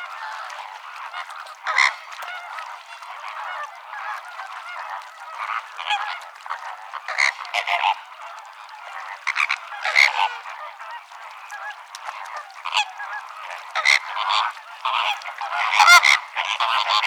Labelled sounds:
Greater Flamingo (Phoenicopterus roseus)